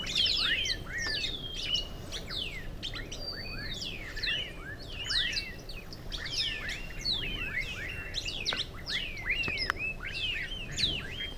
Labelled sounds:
Melodious Blackbird (Dives dives)